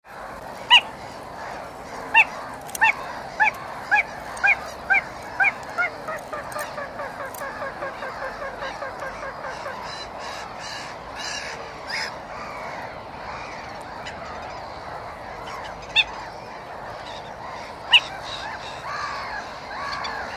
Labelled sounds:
Little Crake (Zapornia parva)
- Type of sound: song
- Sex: male
- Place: Białystok, Białystok, podlaskie, Poland
- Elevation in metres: 130
- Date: 2016-04-27 13:00